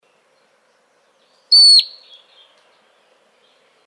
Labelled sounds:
Rufous Casiornis (Casiornis rufus)
- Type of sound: call
- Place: Brazil Tiradentes, MG, Brazil
- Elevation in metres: 900
- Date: 2003-09-13 08:41